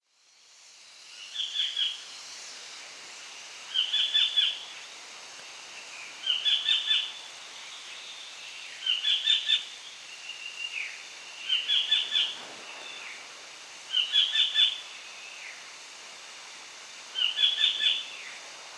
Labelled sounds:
Collared Kingfisher (Todiramphus chloris)
- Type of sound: call
- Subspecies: collaris
- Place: St. Paul's Subterranean national park, Palawan, Philippines
- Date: 1985-04-05 14:00
- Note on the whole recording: calls of two birds